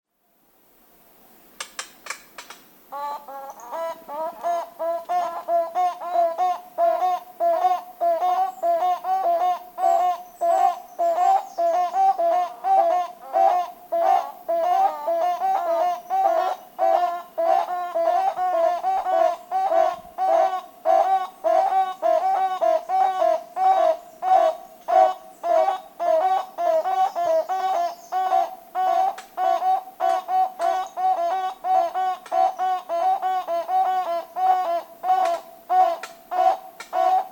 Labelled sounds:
Toucan Barbet (Semnornis ramphastinus)
- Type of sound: chorus
- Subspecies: ramphastinus
- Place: Esmeraldas: San Vicente Alto, Cordillera de Lachas, Cotacachi-Cayapas Ecological Reserve, Ecuador
- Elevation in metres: 1750
- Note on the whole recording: Moore et al. 2013: Bird Sounds of Ecuador DVD 3 birds. First 30 s of a 90 s song phrase